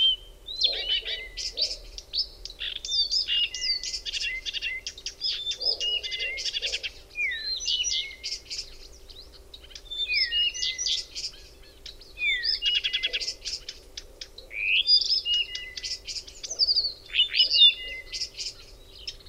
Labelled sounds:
Blyth's Reed Warbler (Acrocephalus dumetorum)